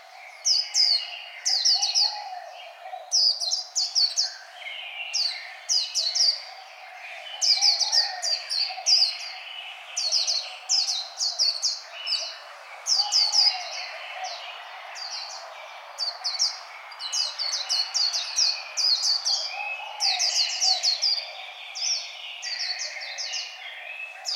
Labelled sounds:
Swinhoe's White-eye (Zosterops simplex)
- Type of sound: dawn song